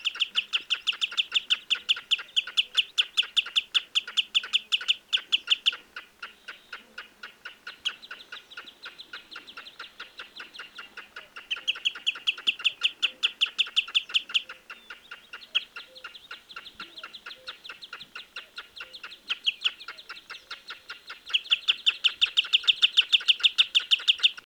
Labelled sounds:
Wood Sandpiper (Tringa glareola)
- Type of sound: alarm call